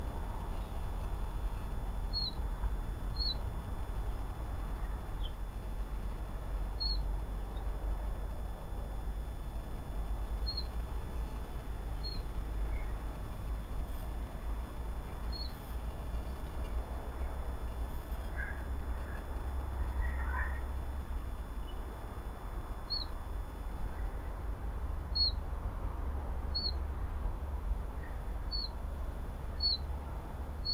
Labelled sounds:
Common Chiffchaff (Phylloscopus collybita)
- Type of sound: call
- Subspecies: tristis
- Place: Arco (near Nago-Torbole), Provincia autonoma di Trento, Trentino-Alto Adige, Italy
- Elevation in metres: 60
- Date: 2022-02-12 10:10